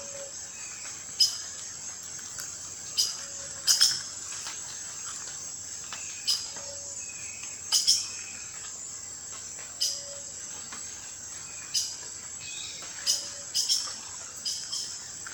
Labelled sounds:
Blue-black Grosbeak (Cyanoloxia cyanoides)
- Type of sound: call